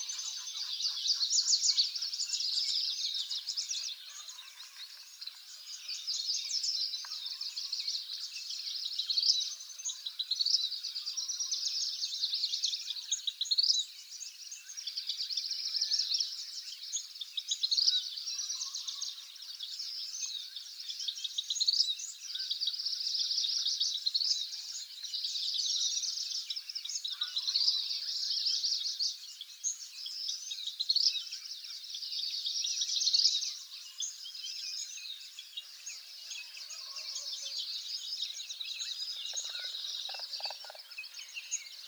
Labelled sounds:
Vermilion Flycatcher (Pyrocephalus obscurus)
- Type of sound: dawn song